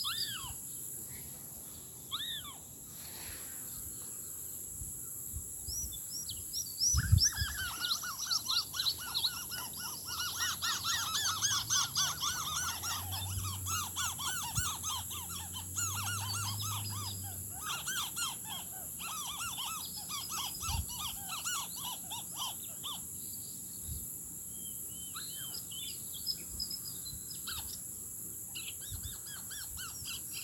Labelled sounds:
White-browed Crake (Poliolimnas cinereus)
- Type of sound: call